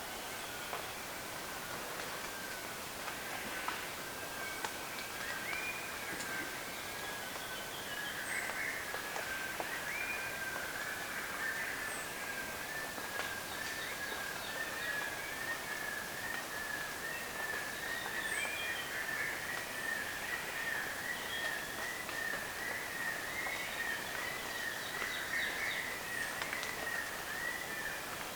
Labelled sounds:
Barred Long-tailed Cuckoo (Cercococcyx montanus)
- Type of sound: song
- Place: Suni camp, Chita Forest, southern Udzungwa Scarp, Tanzania
- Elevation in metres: 1502
- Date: 2019-07-08 06:34